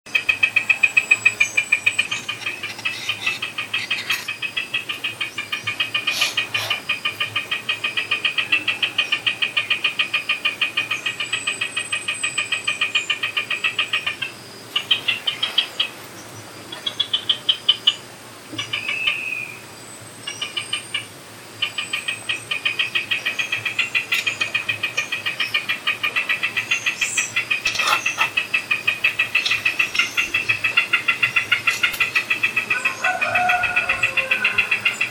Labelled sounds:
Pinto's Spinetail (Synallaxis infuscata)
- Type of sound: song
- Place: RPPN Pedra D'Anta, Lagoa dos Gatos-PE, Pernambuco, Brazil
- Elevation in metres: 600
- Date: 2018-08-04 8:37